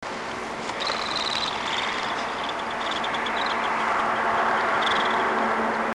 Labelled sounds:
Bare-faced Ground Dove (Metriopelia ceciliae)
- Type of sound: flight call
- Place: Huacarpay surrounding area - Cusco, Peru
- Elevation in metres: 3130
- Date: 2008-08-13 09:00